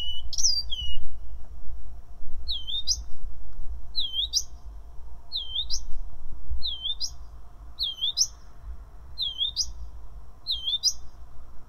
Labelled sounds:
Blyth's Reed Warbler (Acrocephalus dumetorum)